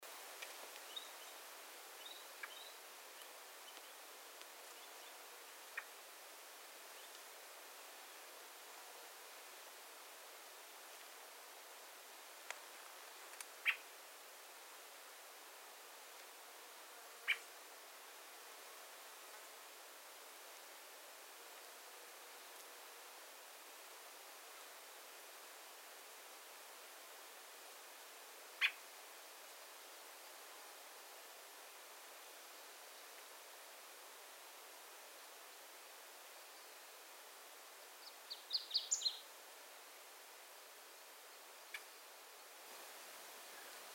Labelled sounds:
Yemen Thrush (Turdus menachensis)
- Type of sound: call
- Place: Aseer Province, Saudi Arabia
- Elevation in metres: 2200
- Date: 2014-01-24 13:30